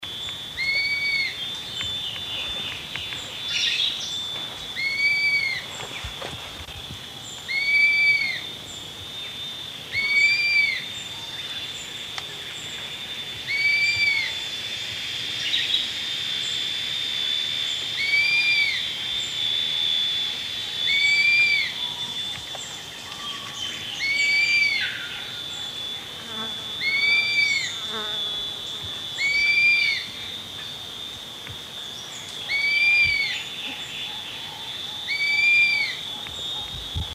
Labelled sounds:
Chestnut-capped Puffbird (Bucco macrodactylus)
- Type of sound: call
- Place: Selvablue Private Reserve, Bolivia
- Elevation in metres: 140
- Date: 2006-08-11 08:25